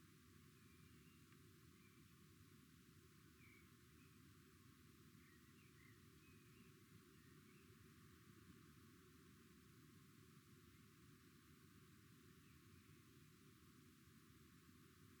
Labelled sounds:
Common Blackbird (Turdus merula)
- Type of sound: dawn song